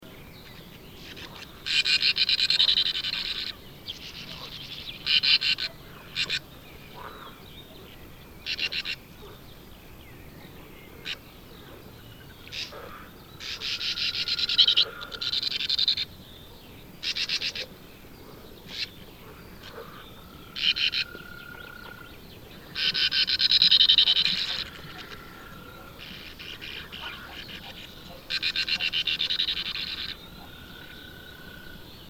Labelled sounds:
Sand Martin (Riparia riparia)
- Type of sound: call, flight call
- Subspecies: riparia
- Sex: female, male
- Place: Daszewice, Wielkopolskie Voivodeship, Poland
- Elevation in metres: 80
- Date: 2013-06-09 18:00
- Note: Recorded near nest holes in the gravel pit. Calls of few individuals